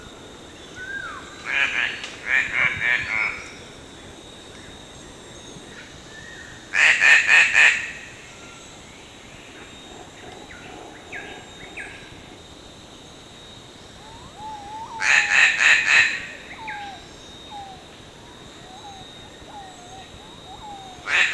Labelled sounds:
Palawan Crow (Corvus pusillus)
- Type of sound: flight call
- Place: Puerto Princesa Subterranean River NP, Palawan, Philippines
- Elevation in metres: 50
- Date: 1985-04-05 08:00
- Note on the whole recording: A few birds flying through canopy in primary forest on top of ridge. Including wingbeats